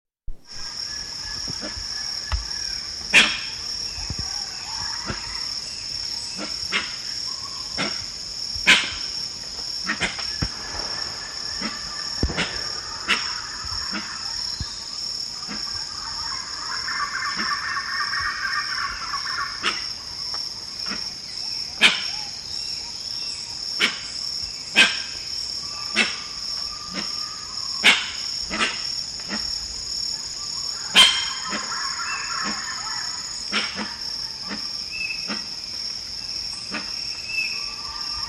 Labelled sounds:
Pale-winged Trumpeter (Psophia leucoptera)
- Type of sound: song